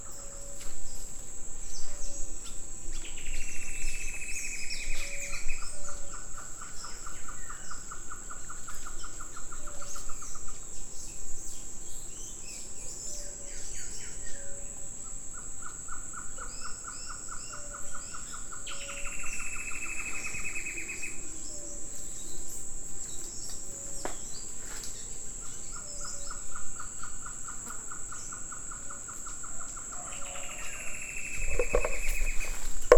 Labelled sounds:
Straight-billed Woodcreeper (Dendroplex picus)
- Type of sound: song
- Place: Reserva Natural Playa Guio, San José del Guaviare, Guaviare, Colombia
- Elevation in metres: 180
- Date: 2013-07-02 13:08
- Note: ID accurancy: 100%. Habitat: Second growth lowland forest. Code: 1098. TASCAM DR 100 MKII with internal mic